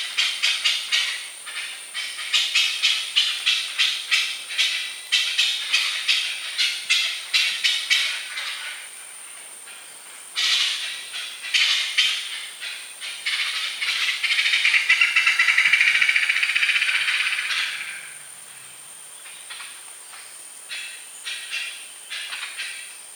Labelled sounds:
Dark-winged Trumpeter (Psophia viridis)
- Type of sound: call